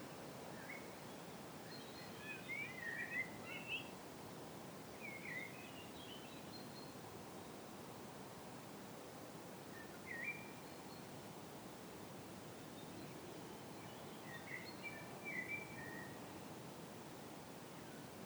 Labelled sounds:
Common Blackbird (Turdus merula)
- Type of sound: song